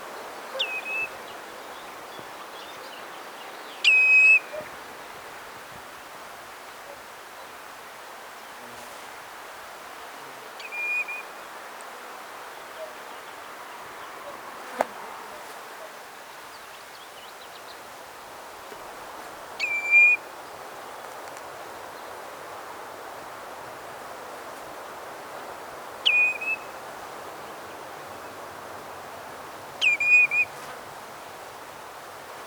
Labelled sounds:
Common Redshank (Tringa totanus)
- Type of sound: flight call
- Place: Gedser, Kroghage, Denmark
- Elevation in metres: 1
- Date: 2014-04-27 11:39
- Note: Bird on migration - passed by but stopped and circled two or three times